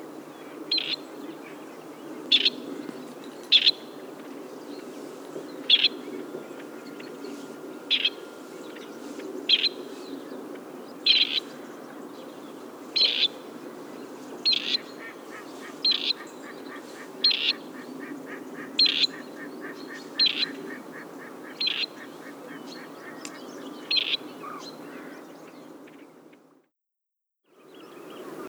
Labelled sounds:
Grey Partridge (Perdix perdix)
- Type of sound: song